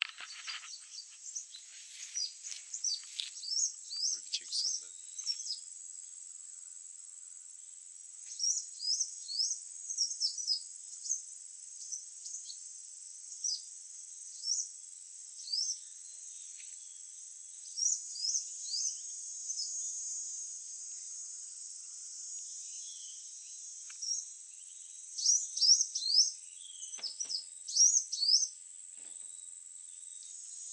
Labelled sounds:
Ruby-cheeked Sunbird (Chalcoparia singalensis)
- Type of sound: song
- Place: SAFE project, Sabah, Borneo, Malaysia
- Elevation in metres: 180
- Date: 2015-07-26 11:00